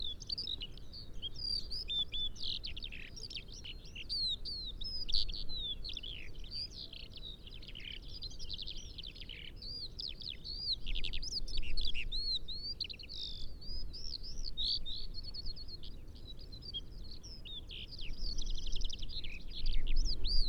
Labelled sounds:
Eurasian Skylark (Alauda arvensis)
- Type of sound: song
- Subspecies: arvensis
- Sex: male
- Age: adult
- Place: Ryedale District (near Helperthorpe), North Yorkshire, England, United Kingdom
- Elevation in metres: 80
- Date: 2020-03-15 07:34
- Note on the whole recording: Skylark song ... parabolic with dpa 4060s to MIxPre3 ... not filtered ... background noise